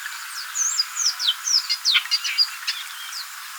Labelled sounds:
Kilombero Weaver (Ploceus burnieri)
- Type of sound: call
- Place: Kilombero river (sailing on the river), near Ifakara bridge, Ulanga, Morogoro Region, Tanzania
- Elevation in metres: 245
- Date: 2019-06-30 07:42